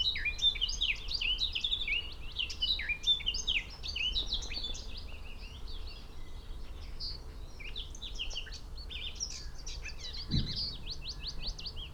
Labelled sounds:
Eurasian Blackcap (Sylvia atricapilla)
- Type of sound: song